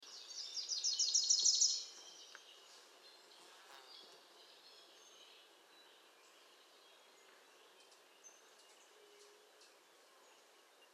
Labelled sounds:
Slate-throated Whitestart (Myioborus miniatus)
- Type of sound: song
- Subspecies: miniatus
- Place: Reserva de la Chara Pinta (Tufted Jay Preserve), Sinaloa, Mexico
- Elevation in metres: 2100
- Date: 2019-04-21 12:05